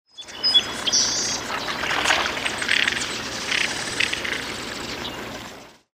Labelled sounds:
Cinnamon Teal (Spatula cyanoptera)
- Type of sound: flight call
- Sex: male
- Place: west end of Pound Road, Niland, Imperial County, California, United States
- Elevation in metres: -70
- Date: 2015-04-28 06:53